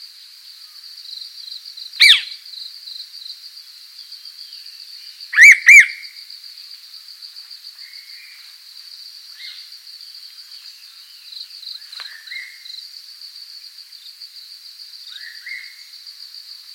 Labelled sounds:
Ornate Pitta (Pitta concinna)
- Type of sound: song
- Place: Kisol, Flores, Indonesia
- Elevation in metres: 160
- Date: 2015-07-17 08:00